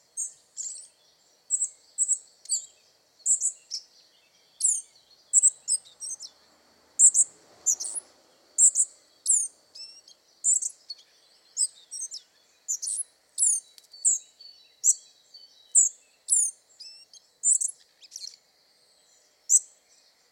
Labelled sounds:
Spotted Flycatcher (Muscicapa striata)
- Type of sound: song
- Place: Gengenbach, Ortenaukreis, Baden-Württemberg, Germany
- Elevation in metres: 180
- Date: 2018-05-18 09:26